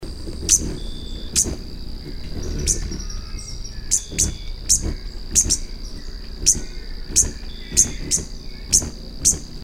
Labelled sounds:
Stripe-tailed Hummingbird (Eupherusa eximia)
- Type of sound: call
- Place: Puntarenas, Costa Rica
- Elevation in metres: 1400
- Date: 2013-05-29 06:32